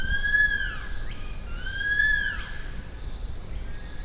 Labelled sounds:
Long-billed Woodcreeper (Nasica longirostris)
- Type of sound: song
- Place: Inkaterra Guides Field Station, Tambopata, Madre de Dios, Peru
- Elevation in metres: 200
- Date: 2019-09-04 16:00